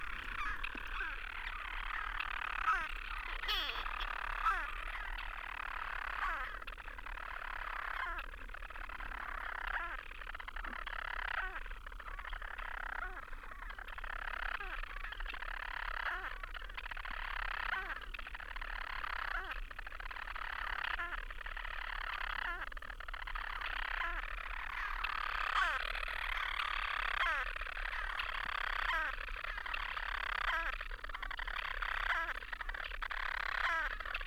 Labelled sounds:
European Storm Petrel (Hydrobates pelagicus)
- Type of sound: song
- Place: Marloes and St. Brides, Pembrokeshire, Wales, United Kingdom
- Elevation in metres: 30
- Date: 2016-05-17 01:20
- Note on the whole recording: Storm petrel song ..? not filtered ... parabolic ... background noise